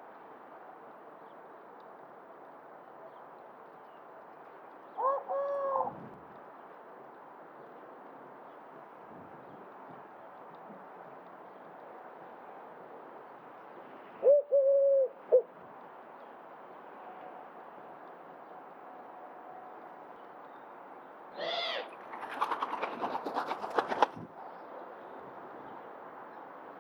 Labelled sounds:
Eurasian Collared Dove (Streptopelia decaocto)